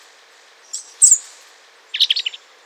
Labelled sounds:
European Robin (Erithacus rubecula)
- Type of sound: call, call-song, mimicry/imitation, song
- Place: Ville-d'Avray, Hauts-de-Seine, Île-de-France, France
- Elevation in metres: 130
- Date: 2020-11-17 07:30